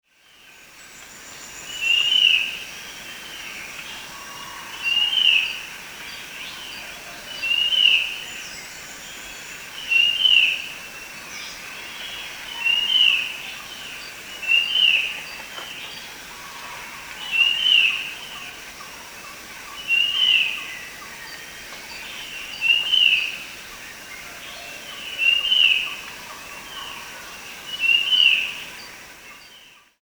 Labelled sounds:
Puff-throated Babbler (Pellorneum ruficeps)
- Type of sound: song
- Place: Seima Biodiversity Conservation Area, Thailand
- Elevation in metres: 400